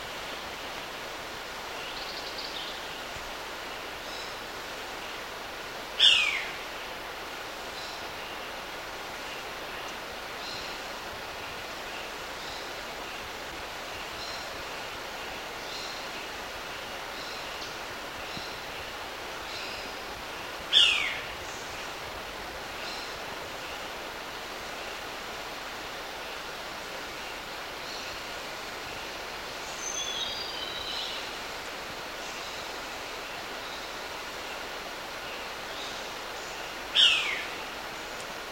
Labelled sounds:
Bar-bellied Pitta (Hydrornis elliotii)
- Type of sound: call